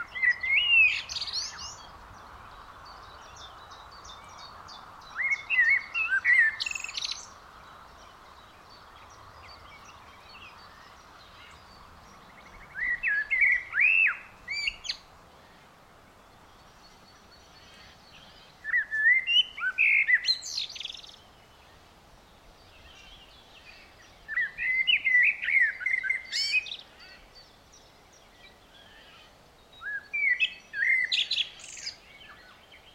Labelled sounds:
Common Blackbird (Turdus merula)
- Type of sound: song